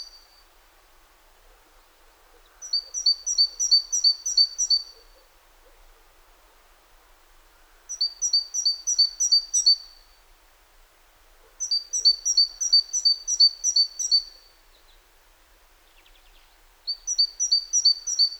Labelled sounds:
Great Tit (Parus major)
- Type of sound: song